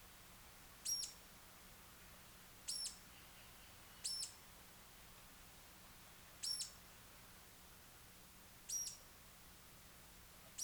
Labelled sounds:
Rufous-breasted Flycatcher (Leptopogon rufipectus)
- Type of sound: song